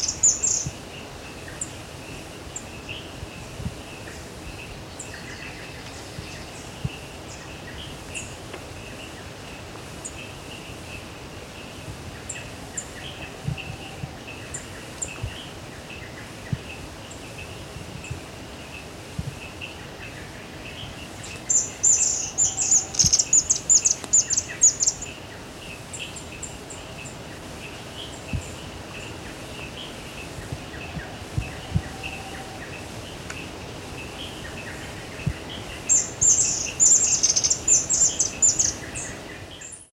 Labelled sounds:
Black-capped Tyrannulet (Phyllomyias nigrocapillus)
- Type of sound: call